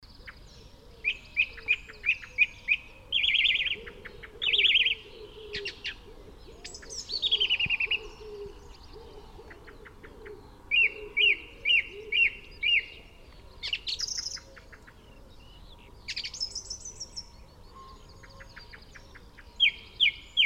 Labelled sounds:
Song Thrush (Turdus philomelos)
- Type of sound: song
- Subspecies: clarkei
- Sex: male
- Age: adult
- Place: Ryedale District, (near Helperthorpe), North Yorkshire, England, United Kingdom
- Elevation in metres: 70
- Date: 2020-03-22 06:12
- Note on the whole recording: Song thrush song ... pre-amped mics in a SASS on tripod to LS 14 ... not filtered ... background noise